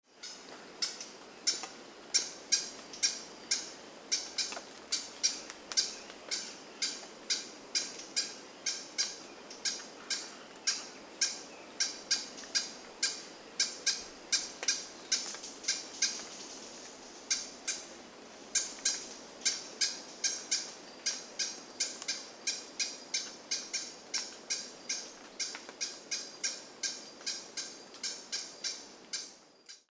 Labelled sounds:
Lineated Foliage-gleaner (Syndactyla subalaris)
- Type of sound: call
- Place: Guanacaste, Costa Rica
- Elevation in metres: 1400
- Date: 2012-08-30 07:30